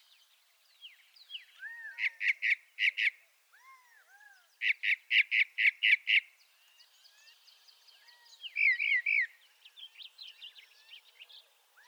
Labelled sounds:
Northern Mockingbird (Mimus polyglottos)
- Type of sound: song